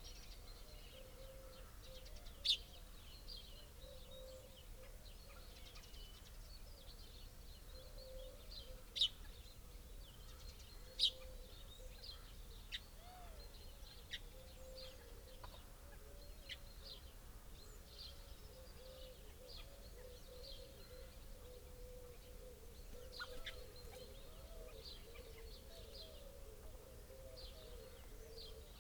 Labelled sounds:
Eurasian Tree Sparrow (Passer montanus)
- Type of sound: call